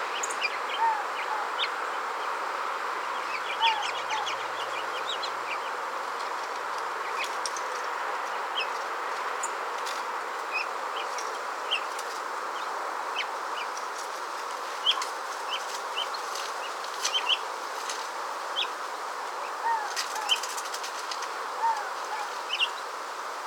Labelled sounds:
Inca Dove (Columbina inca)
- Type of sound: call